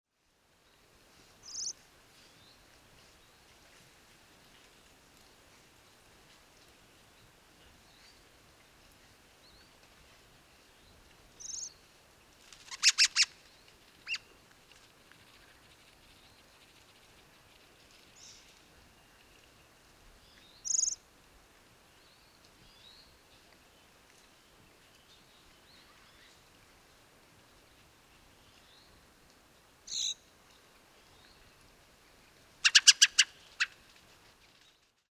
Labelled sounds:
Black-throated Thrush (Turdus atrogularis)
- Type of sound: call
- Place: Sau Kharak, Uttarakhand, India
- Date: 2019-04-21 14:32